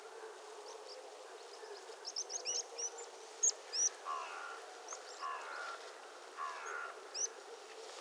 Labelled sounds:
Water Pipit (Anthus spinoletta)
- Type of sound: flight call
- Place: Arrondissement du Blanc (near Mézières-en-Brenne), Indre, Centre-Val de Loire, France
- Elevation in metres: 110
- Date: 2023-11-26 10:53